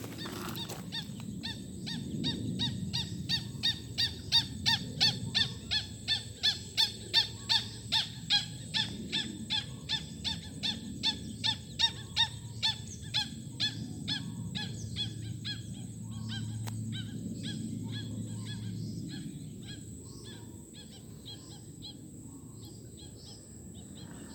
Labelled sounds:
Pied Stilt (Himantopus leucocephalus)
- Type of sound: call
- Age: adult
- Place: Leanyer, City of Darwin, Northern Territory, Australia
- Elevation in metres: 10
- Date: 2023-03-25 08:11
- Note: mobbing call from Pied Stilt with juveniles